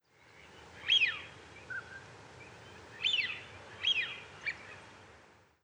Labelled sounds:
Eurasian Wigeon (Mareca penelope)
- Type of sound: song
- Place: Ratuträsket, Robertsfors Ö, Robertsfors Municipality, Västerbotten County, Sweden
- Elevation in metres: 20
- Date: 2022-04-24 23:00